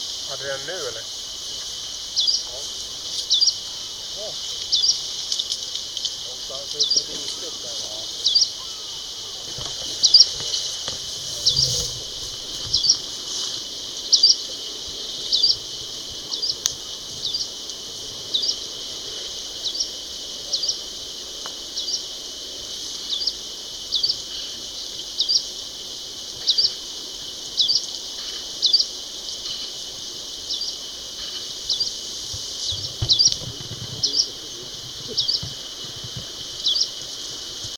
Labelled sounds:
Hume's Leaf Warbler (Phylloscopus humei)
- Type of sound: call